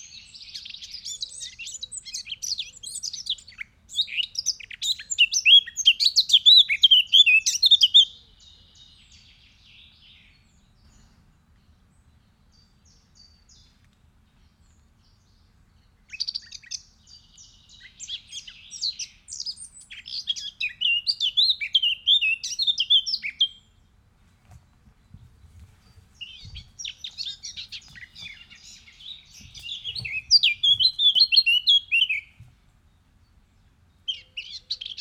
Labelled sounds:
Eurasian Blackcap (Sylvia atricapilla)
- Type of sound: song